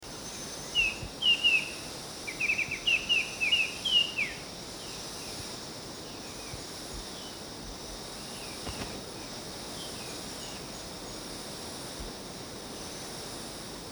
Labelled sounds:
Malaita White-eye (Zosterops stresemanni)
- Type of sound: song
- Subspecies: stresemanni
- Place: Lolana to Aruilange, Malaita, Solomon Islands
- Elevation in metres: 150